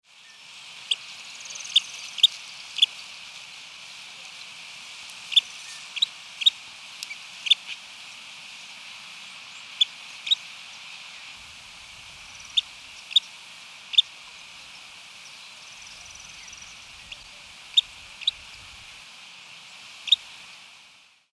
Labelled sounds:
Paramo Ground Tyrant (Muscisaxicola alpinus)
- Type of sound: calls
- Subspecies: alpinus
- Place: Azuay: Cajas NP (high), Ecuador
- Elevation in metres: 3900
- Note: Moore et al. 2013: Bird Sounds of Ecuador DVD Perched and walking